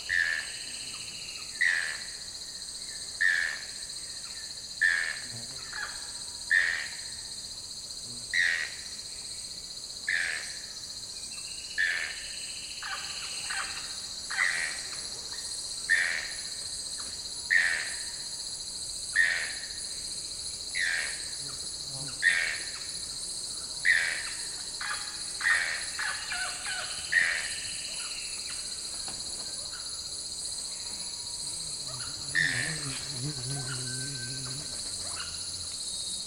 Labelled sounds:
Channel-billed Toucan (Ramphastos vitellinus)
- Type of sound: song